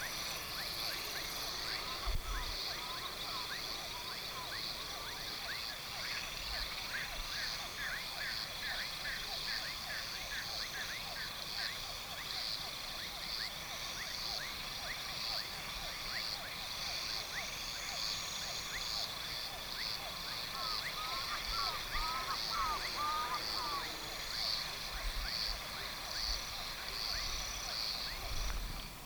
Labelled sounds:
Giant Snipe (Gallinago undulata)
- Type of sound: song